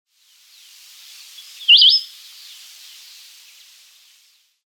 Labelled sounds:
Chilean Tinamou (Nothoprocta perdicaria)
- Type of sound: song
- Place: Parque Mahuida, La Reina, Santiago, Chile
- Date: 2006-09-24